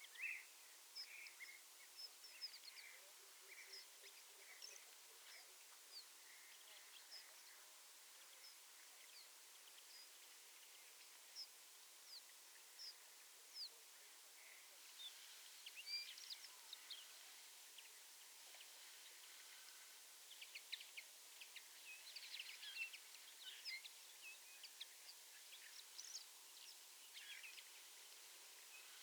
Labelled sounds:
Horned Lark (Eremophila alpestris)